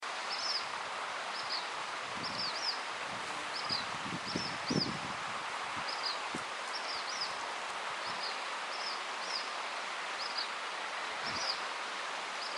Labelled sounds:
Black Phoebe (Sayornis nigricans)
- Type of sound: flight call
- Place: Michoacán, Mexico
- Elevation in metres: 2000
- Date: 2013-04-20 13:28
- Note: Dos individuos volando y vocalizando